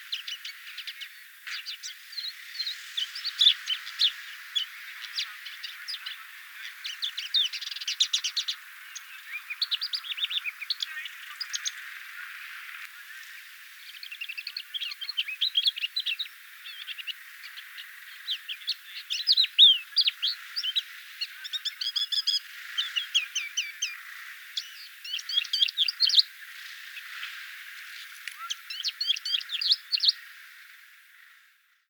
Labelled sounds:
Crested Lark (Galerida cristata)
- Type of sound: song
- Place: Arta Region; 5.5 km SW Balbala, Ambouli River, Djibouti
- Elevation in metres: 70
- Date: 2014-05-09
- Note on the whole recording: song; perched atop boulder in riverbed; bad noise interference from trucks at nearby worksite; chased off perch at end by Merops persicus Field Number: DJ2014 JRS 15